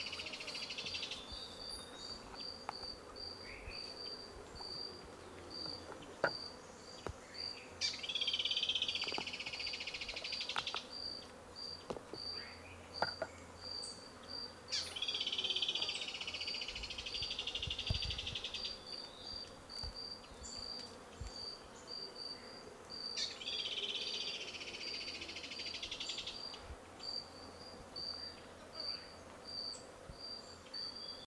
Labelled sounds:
Trilling Gnatwren (Ramphocaenus melanurus)